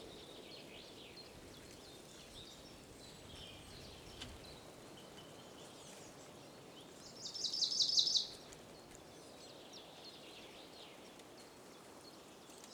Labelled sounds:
Common Chaffinch (Fringilla coelebs)
- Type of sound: song